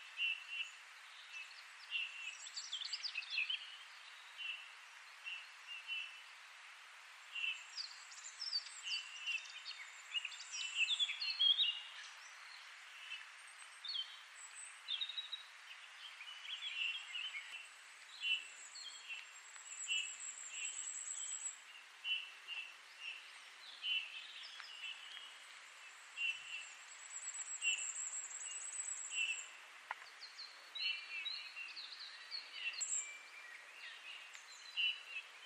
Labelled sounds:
Eurasian Bullfinch (Pyrrhula pyrrhula)